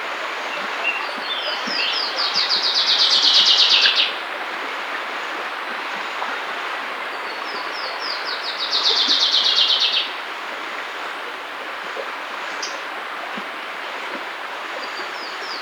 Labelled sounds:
Buff-rumped Warbler (Myiothlypis fulvicauda)
- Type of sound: song